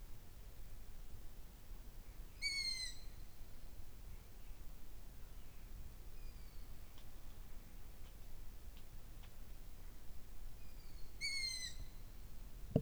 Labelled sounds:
Long-eared Owl (Asio otus)